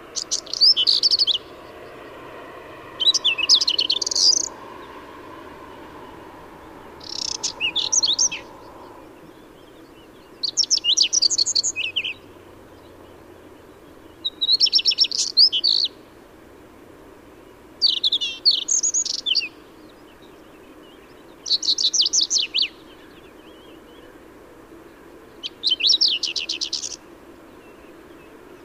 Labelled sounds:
Whinchat (Saxicola rubetra)
- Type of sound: song